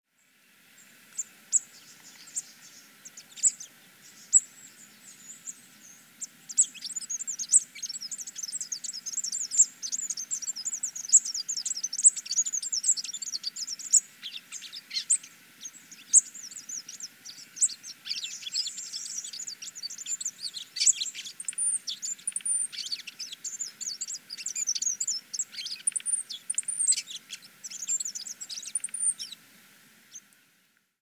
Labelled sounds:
Southern Double-collared Sunbird (Cinnyris chalybeus)
- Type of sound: song, subsong
- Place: Langebaan Country Estate, Western Cape, South Africa
- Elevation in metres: 10
- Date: 2017-04-20 10:30
- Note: Several birds (all males?) around in the garden. This one performed a fast-paced subsong, with mimicry